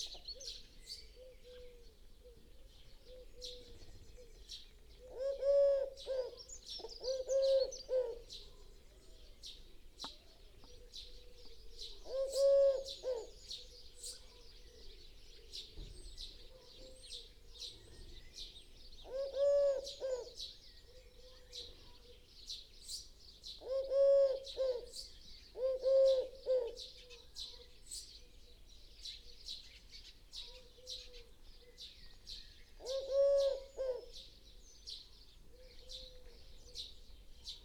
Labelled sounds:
Eurasian Collared Dove (Streptopelia decaocto)
- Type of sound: call